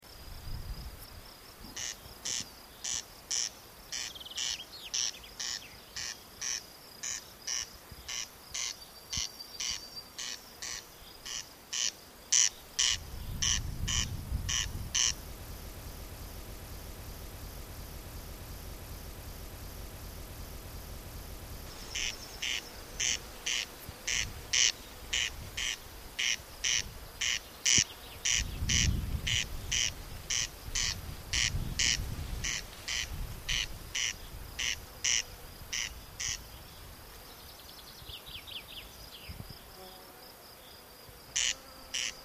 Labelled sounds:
Corn Crake (Crex crex)
- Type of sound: song
- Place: Prazzo, Cuneo, Piedmont, Italy
- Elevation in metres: 1600
- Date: 2014-07-06 11:00